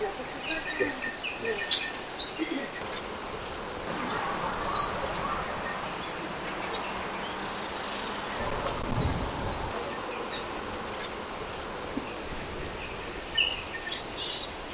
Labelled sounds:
Bar-winged Flycatcher-shrike (Hemipus picatus)
- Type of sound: song
- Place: Nam Kading, Laos
- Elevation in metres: 500
- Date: 2015-02-03 08:30